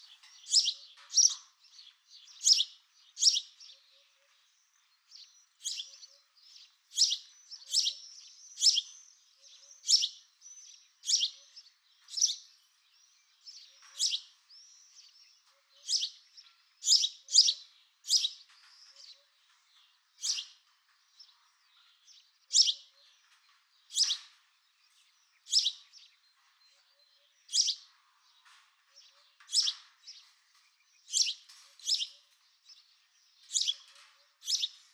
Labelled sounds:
House Sparrow (Passer domesticus)
- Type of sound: song
- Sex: male
- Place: Arrondissement de Prades (near Arboussols), Pyrénées-Orientales, Occitanie, France
- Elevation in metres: 550
- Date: 2021-06-09 07:39